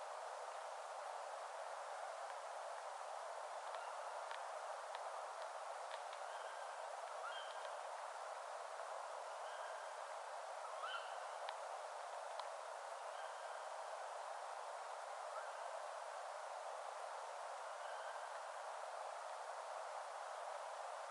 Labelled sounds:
Tawny Owl (Strix aluco)
- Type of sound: call